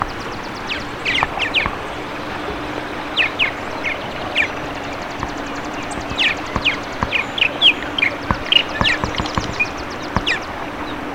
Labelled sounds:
Purple Martin (Progne subis)
- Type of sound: song
- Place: Michigan, Sherwood, United States
- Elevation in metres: 265
- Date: 2007-07-09